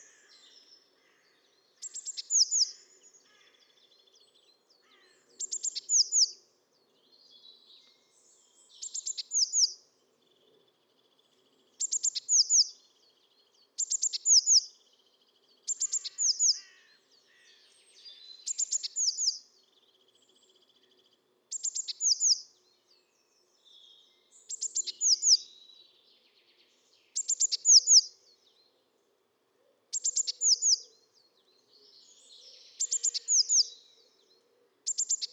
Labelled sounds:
Eurasian Blue Tit (Cyanistes caeruleus)
- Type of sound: song